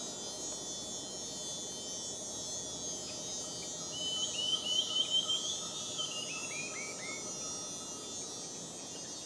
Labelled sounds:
Rufous-throated Antbird (Gymnopithys rufigula)
- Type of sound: song
- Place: Manaus, Amazonas, Brazil
- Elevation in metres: 110
- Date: 2019-08-12 07:30